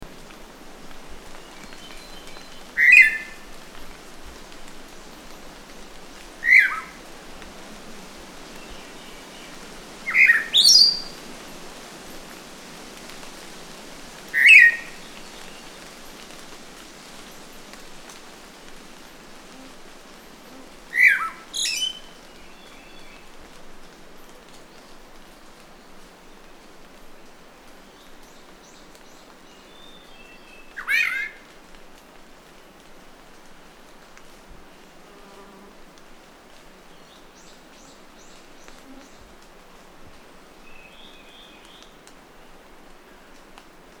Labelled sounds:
Amami Thrush (Zoothera major)
- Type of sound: song
- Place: Yuwandake area, Amami Island, Japan
- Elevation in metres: 550
- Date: 2013-06-16 08:45
- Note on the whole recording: Singing from mid-canopy in deciduous forest. Same individual as on XC155984, XC155985 after playback